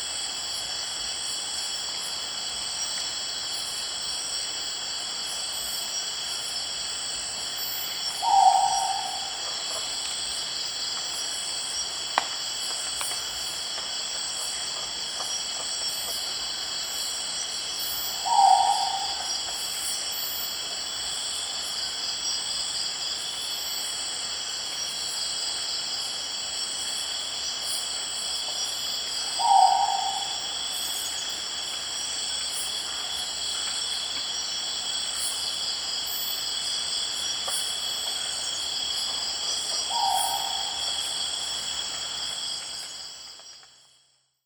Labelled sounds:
Collared Scops Owl (Otus lettia)
- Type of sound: call